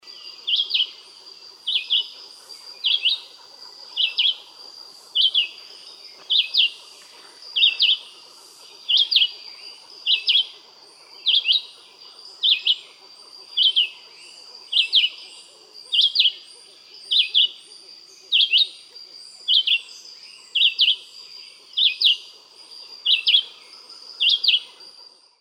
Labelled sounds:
Chivi Vireo (Vireo chivi)
- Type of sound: song
- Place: Mata do Crasto, Município de Santa Luzia do Itanhy, Sergipe, Brazil
- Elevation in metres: 10
- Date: 2004-03-18 05:32